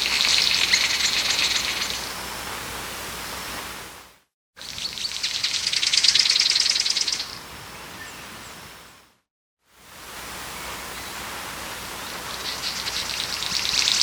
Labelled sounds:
King of Saxony Bird-of-paradise (Pteridophora alberti)
- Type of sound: song